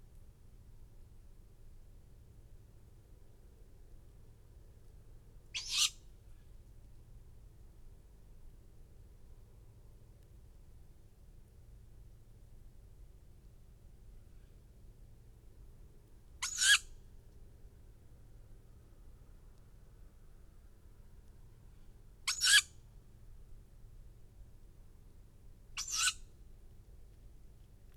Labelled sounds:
Tawny Owl (Strix aluco)
- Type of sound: call